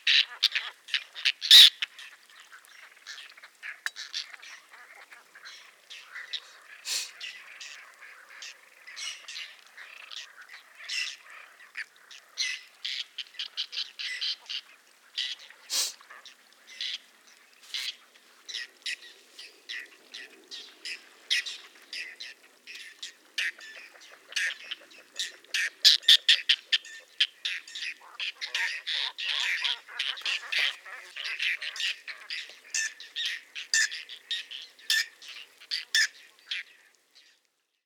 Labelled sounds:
Whiskered Tern (Chlidonias hybrida)